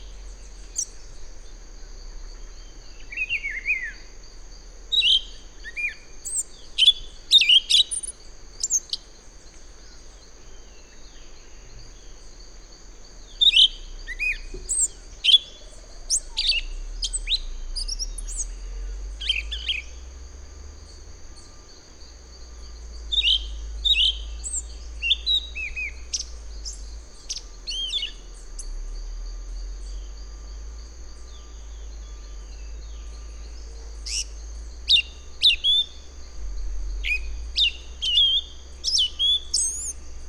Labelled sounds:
Yellow-legged Thrush (Turdus flavipes)
- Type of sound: song